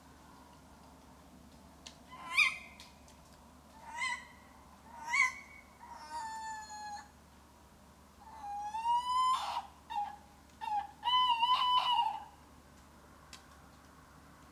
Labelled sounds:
Tawny Owl (Strix aluco)
- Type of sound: call